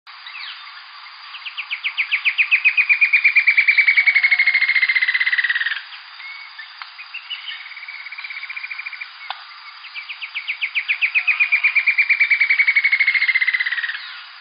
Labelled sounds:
Leaden Antwren (Myrmotherula assimilis)
- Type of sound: song
- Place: Antofagasta, near Riberalta, Bolivia
- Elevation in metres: 135
- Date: 1997-07-18